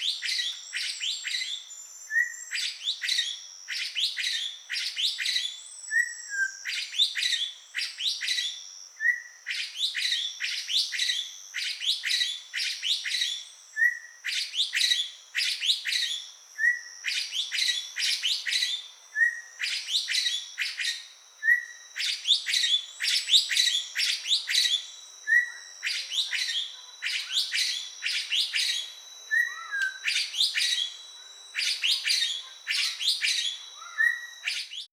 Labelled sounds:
Philippine Fairy-bluebird (Irena cyanogastra)